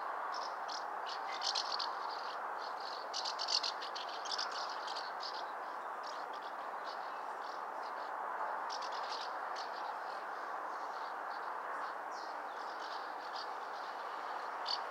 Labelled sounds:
Common House Martin (Delichon urbicum)
- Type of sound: flight call